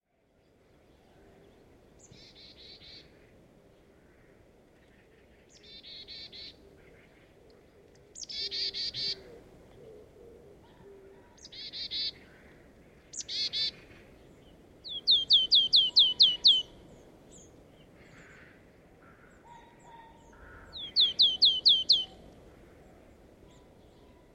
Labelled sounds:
Marsh Tit (Poecile palustris)
- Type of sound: call, song
- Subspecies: brevirostris
- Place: Muraviovka Park, Russian Federation
- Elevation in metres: 120
- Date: 2016-04-21 06:08
- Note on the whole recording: song at 0:14